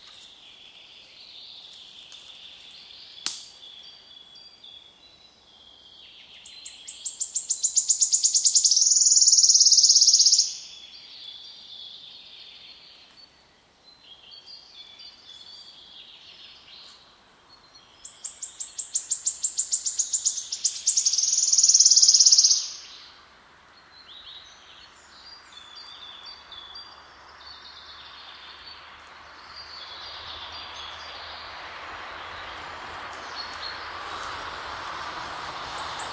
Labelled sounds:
Wood Warbler (Phylloscopus sibilatrix)
- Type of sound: song